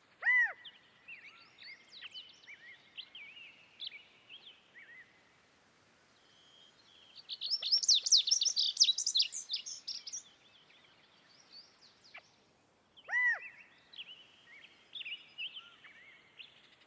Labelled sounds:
Lazuli Bunting (Passerina amoena)
- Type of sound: song